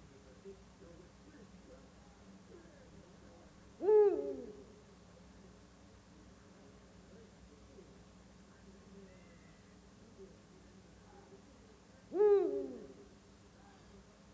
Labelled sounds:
Eurasian Eagle-Owl (Bubo bubo)
- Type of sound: song